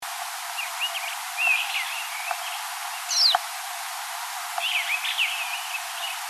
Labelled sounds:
Painted Whitestart (Myioborus pictus)
- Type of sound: call
- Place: Hotel Villa Maria, El Salvador
- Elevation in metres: 1100
- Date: 2018-03-09 17:00